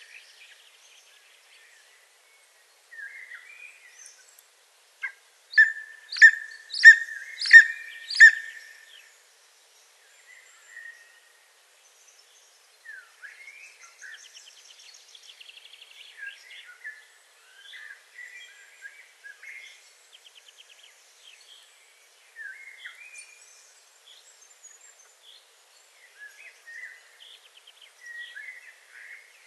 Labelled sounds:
Greater Spotted Eagle (Clanga clanga)
- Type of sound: call